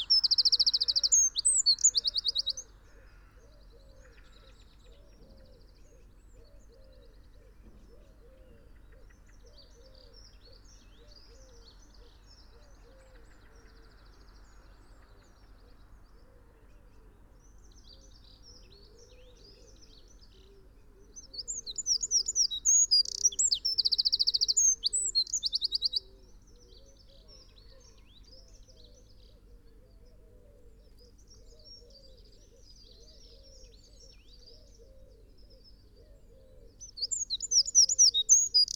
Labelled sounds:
Eurasian Wren (Troglodytes troglodytes)
- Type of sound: song